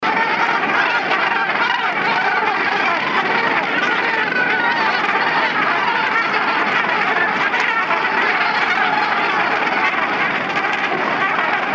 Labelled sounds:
Cape Gannet (Morus capensis)
- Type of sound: colony with thousands calling
- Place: Lambert's Bay, Western Cape, South Africa
- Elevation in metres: 0
- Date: 2019-10-21 12:20